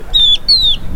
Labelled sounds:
Crested Lark (Galerida cristata)
- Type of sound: call, flight call
- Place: AlHajr_alAlayah_1, Muscat Governorate, Oman
- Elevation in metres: 170
- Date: 2019-11-12 10:00
- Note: Calling in flight. ME66 + H5. +20dB